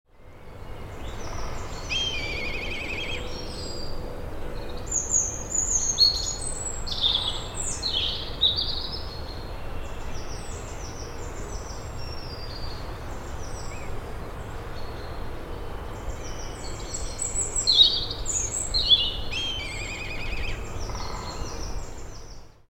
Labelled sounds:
Black Kite (Milvus migrans)
- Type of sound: call
- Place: Domaine de Ripaille, Haute-Savoie, Rhone-Alpes, France
- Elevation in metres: 400
- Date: 2013-04-17